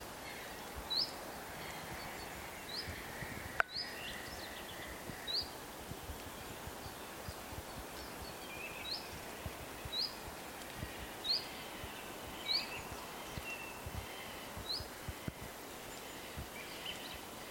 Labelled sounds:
Common Chiffchaff (Phylloscopus collybita)
- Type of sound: call
- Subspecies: abietinus
- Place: Lake Vajsjön nature reserve, Norsjö, Västerbotten County, Sweden
- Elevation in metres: 300
- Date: 2013-05-12 05:12
- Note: Call from a lonely bird in some bushes near the lake shore, probably not a territory